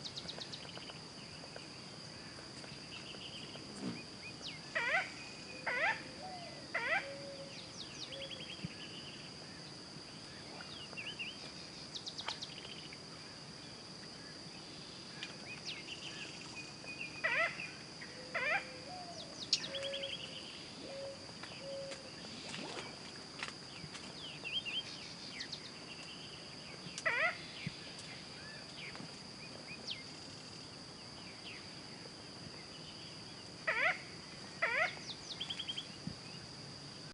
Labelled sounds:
Cuban Green Woodpecker (Xiphidiopicus percussus)
- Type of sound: call